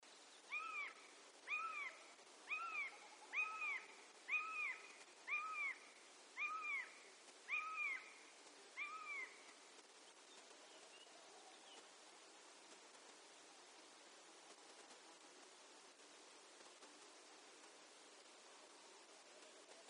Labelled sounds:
Canada Jay (Perisoreus canadensis)
- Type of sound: call
- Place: Birch Creek, Alaska, United States
- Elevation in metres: 420
- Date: 2013-07-06 08:51